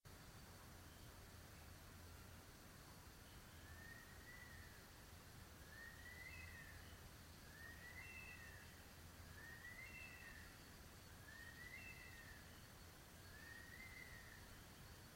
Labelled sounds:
Bush Stone-curlew (Burhinus grallarius)
- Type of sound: song
- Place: Camp Mountain, Queensland, Australia
- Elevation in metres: 80
- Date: 2010-10-15 02:30
- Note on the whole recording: Recording taken from a static-sensor, identified from 'tagging' analysis only. This species is frequently observed at this site